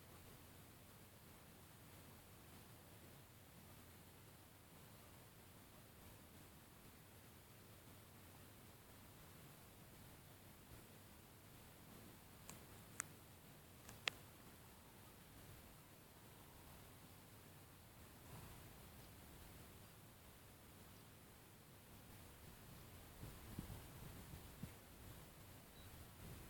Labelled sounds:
Cream-colored Courser (Cursorius cursor)
- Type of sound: alarm call